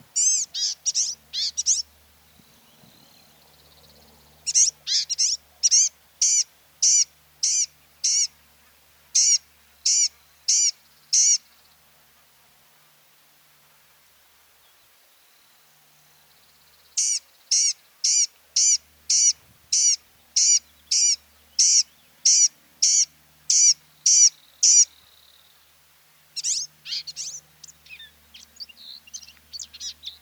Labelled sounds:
Blue-grey Gnatcatcher (Polioptila caerulea)
- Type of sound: song